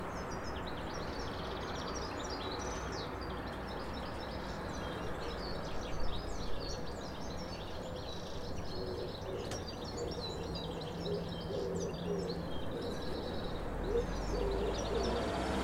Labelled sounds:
European Goldfinch (Carduelis carduelis)
- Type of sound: song
- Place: Tarragonès (near Cambrils), Tarragona, Catalunya, Spain
- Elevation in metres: 30
- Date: 2020-07-06 07:00